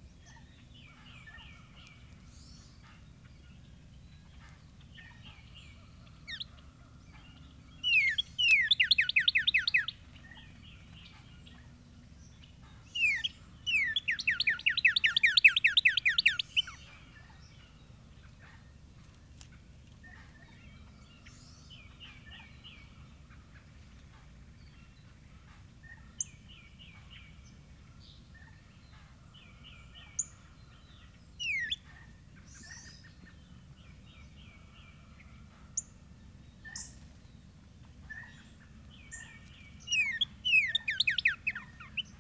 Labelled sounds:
Northern Cardinal (Cardinalis cardinalis)
- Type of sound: song